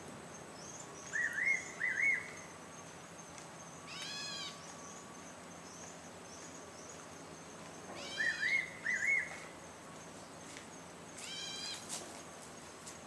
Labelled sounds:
Fairy Pitta (Pitta nympha)
- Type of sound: song
- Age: adult
- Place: Taiwan, Hualien County, Taiwan Province
- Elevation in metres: 220
- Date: 2011-05-09 13:54